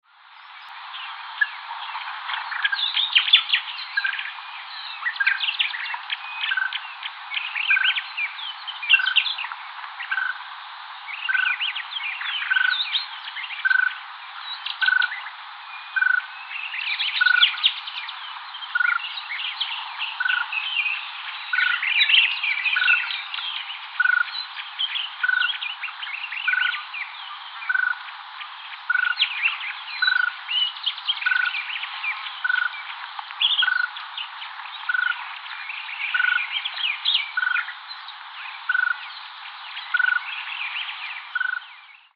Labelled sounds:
Red-fronted Tinkerbird (Pogoniulus pusillus)
- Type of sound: song
- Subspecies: affinis
- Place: Del Monte Estate (south), Thika, Kenya
- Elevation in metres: 1350
- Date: 2014-11-11 11:20